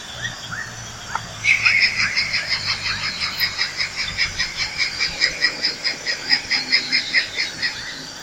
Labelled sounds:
Stork-billed Kingfisher (Pelargopsis capensis)
- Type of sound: call
- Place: Tenegang tributary, Lower Kinabatangan River, Sabah, Borneo, Malaysia
- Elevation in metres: 10
- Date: 2015-01-11 07:30